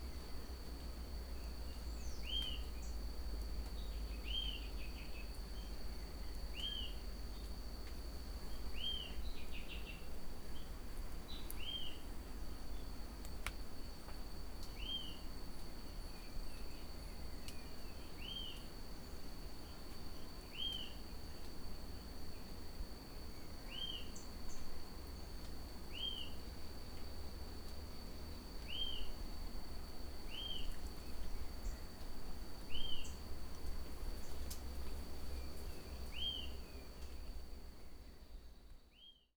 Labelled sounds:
Smoke-colored Pewee (Contopus fumigatus)
- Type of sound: song